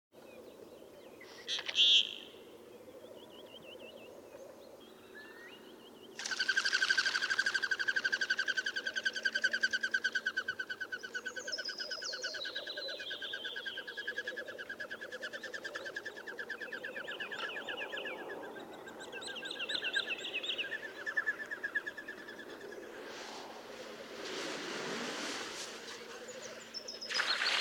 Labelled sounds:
Common Goldeneye (Bucephala clangula)
- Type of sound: call, song
- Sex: female, male
- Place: Knuthöjdmossen, Hällefors Närke, Sweden
- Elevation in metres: 190
- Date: 2011-05-01 05:54
- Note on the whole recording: Song and winnowing sound of male and call of female